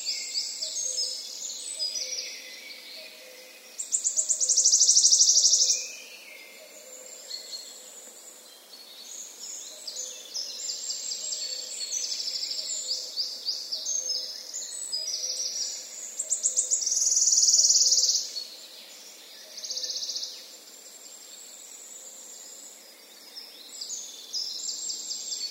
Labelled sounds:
Wood Warbler (Phylloscopus sibilatrix)
- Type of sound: song